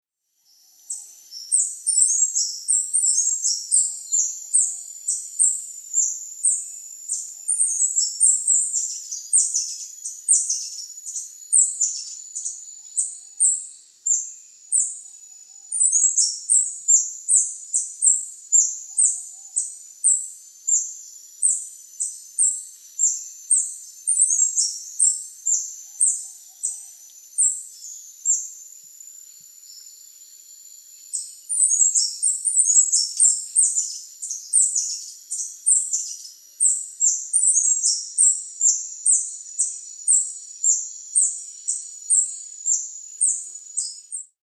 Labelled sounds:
Stripe-throated Hermit (Phaethornis striigularis)
- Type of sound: song
- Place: Esquinas lodge, Piedras Blancas NP, Puntarenas, Costa Rica
- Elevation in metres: 100
- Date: 2010-03-21 10:45
- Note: (Background: Short-billed Pigeon)